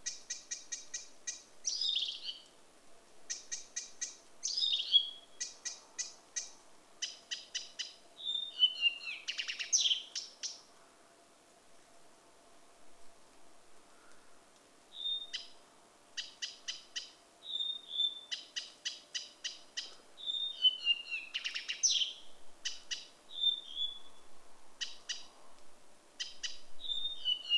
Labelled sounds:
Blyth's Reed Warbler (Acrocephalus dumetorum)